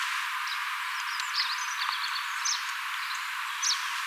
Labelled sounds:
Pallas's Reed Bunting (Emberiza pallasi)
- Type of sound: call
- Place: Baikal Ringing Station, Tankhoy, Irkutsk, Russian Federation
- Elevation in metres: 440
- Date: 2018-05-18 08:24